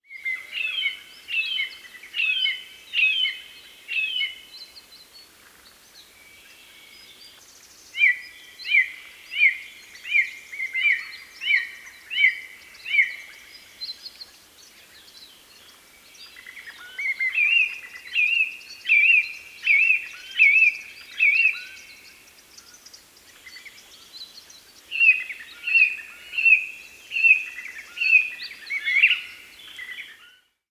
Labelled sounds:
White-collared Blackbird (Turdus albocinctus)
- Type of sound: song
- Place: Sindhupalchok (near Helambu), Bagmati, Central Region, Nepal
- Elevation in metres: 3500
- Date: 2013-03-25 09:00